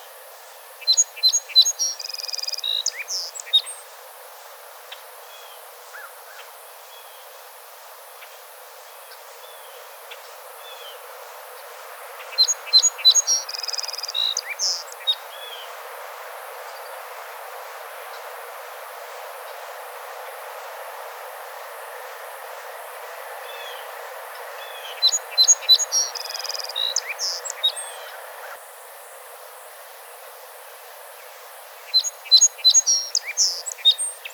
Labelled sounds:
Song Sparrow (Melospiza melodia)
- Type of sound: song